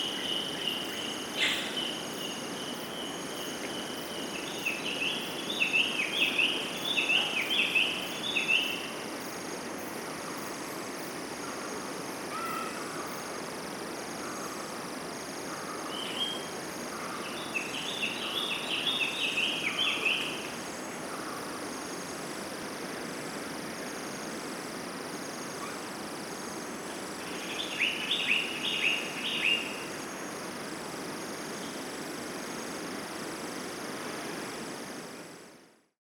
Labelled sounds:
Black-browed Triller (Lalage atrovirens)
- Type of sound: song